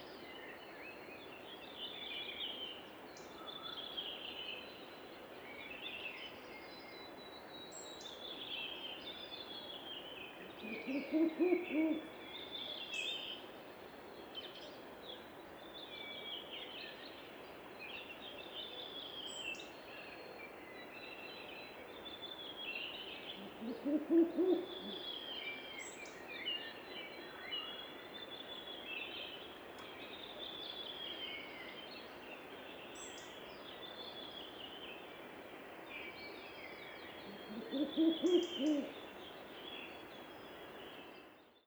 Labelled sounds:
Ural Owl (Strix uralensis)